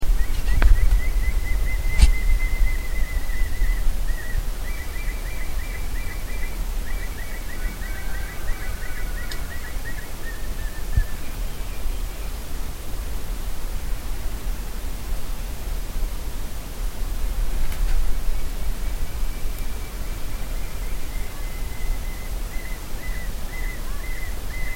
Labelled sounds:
Spotted Thick-knee (Burhinus capensis)
- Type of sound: call
- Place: Cradock, Stormberg District, Eastern Cape, South Africa
- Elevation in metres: 1000
- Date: 2016-02-05 05:00